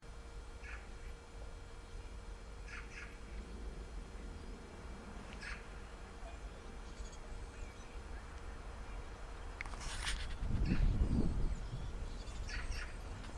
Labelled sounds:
Eurasian Magpie (Pica pica)
- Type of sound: call, flight call
- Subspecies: pica
- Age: adult
- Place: Gmina Kęty (near Kęty), Powiat oświęcimski, Małopolskie, Poland
- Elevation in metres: 280
- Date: 2022-01-21 14:30
- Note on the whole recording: perched on a chimney